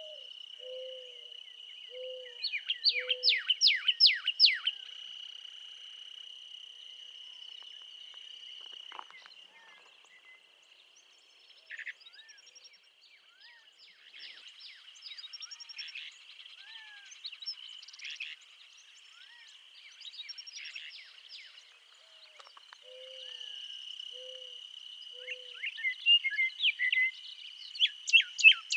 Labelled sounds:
Pyrrhuloxia (Cardinalis sinuatus)
- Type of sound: song